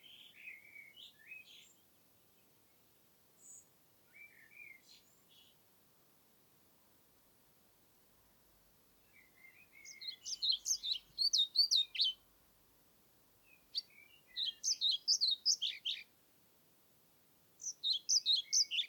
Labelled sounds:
European Pied Flycatcher (Ficedula hypoleuca)
- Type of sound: song